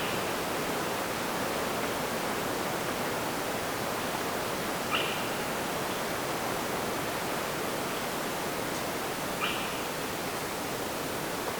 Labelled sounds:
African Goshawk (Accipiter tachiro)
- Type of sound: call